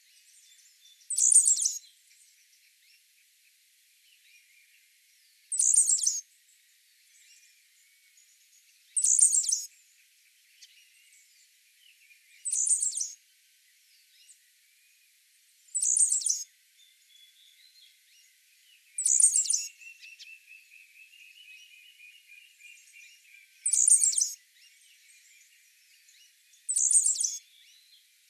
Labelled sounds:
Dull-colored Grassquit (Asemospiza obscura)
- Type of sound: song
- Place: Rumi Wilco, Vilcabamba, Loja, Ecuador
- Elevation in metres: 1600
- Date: 2014-12-17 07:30